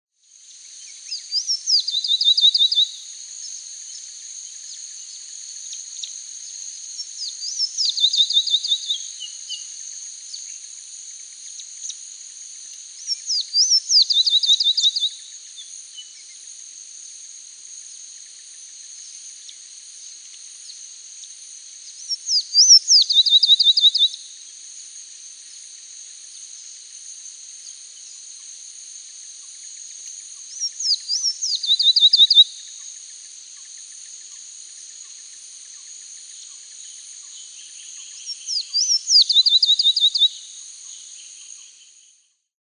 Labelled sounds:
Cabanis's Bunting (Emberiza cabanisi)
- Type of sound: song
- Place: Amani nature reserve, Tanga, Tanzania
- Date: 2019-11-05 10:30